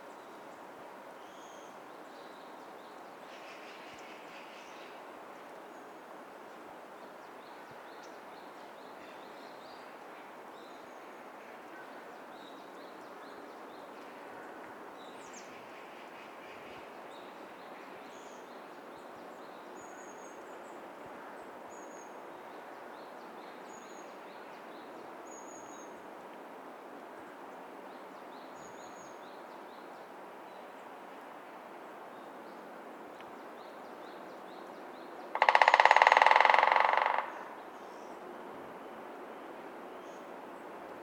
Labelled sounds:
White-backed Woodpecker (Dendrocopos leucotos)
- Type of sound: drumming